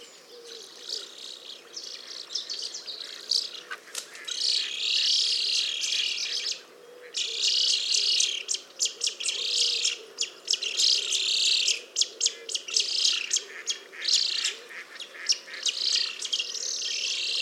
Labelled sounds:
Eurasian Spoonbill (Platalea leucorodia)
- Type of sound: call